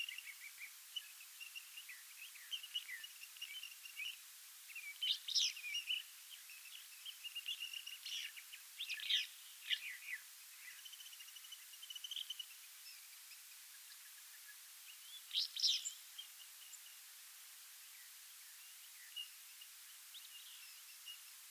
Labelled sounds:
Willow Flycatcher (Empidonax traillii)